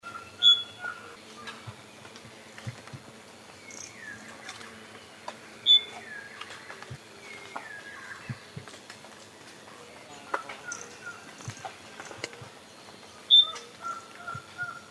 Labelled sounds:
Fiery-capped Manakin (Machaeropterus pyrocephalus)
- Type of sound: call
- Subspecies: pyrocephalus
- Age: adult
- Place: Fazenda Fartura, Santana do Araguaia, Pará, Brazil
- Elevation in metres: 200
- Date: 2022-05-25 06:00